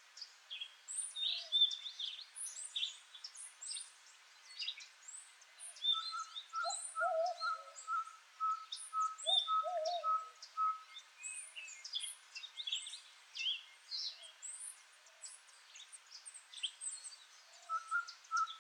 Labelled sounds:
Subtropical Pygmy Owl (Glaucidium parkeri)
- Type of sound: song